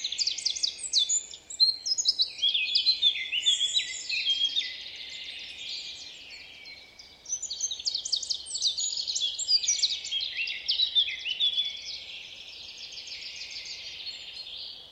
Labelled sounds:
Eurasian Blackcap (Sylvia atricapilla)
- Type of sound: song